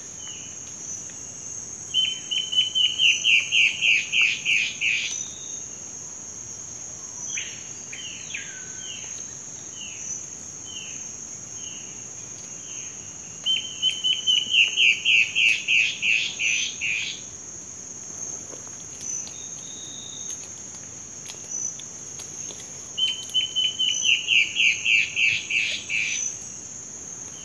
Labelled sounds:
Imeri Warbling Antbird (Hypocnemis flavescens)
- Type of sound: song